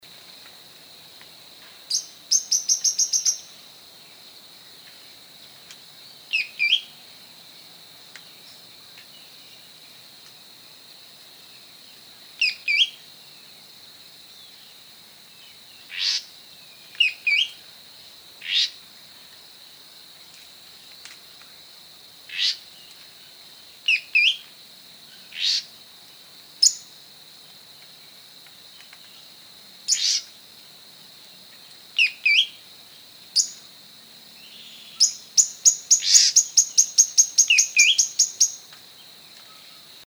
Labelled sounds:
Yellow-lored Tody-Flycatcher (Todirostrum poliocephalum)
- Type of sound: call, song
- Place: Ubatuba, SP. Folha Seca, Brazil
- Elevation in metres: 10
- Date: 1998-06-14 07:37